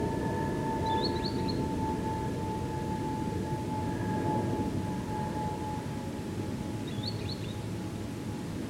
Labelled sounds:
Green Sandpiper (Tringa ochropus)
- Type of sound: nocturnal flight call
- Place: Arrondissement Hasselt (near Herk-de-Stad), Limburg, Vlaams Gewest, Belgium
- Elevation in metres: 20
- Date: 2022-08-19 03:30